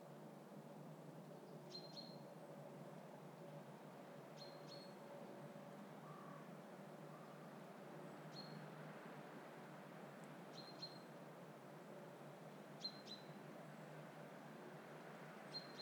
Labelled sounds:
Common Chaffinch (Fringilla coelebs)
- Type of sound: call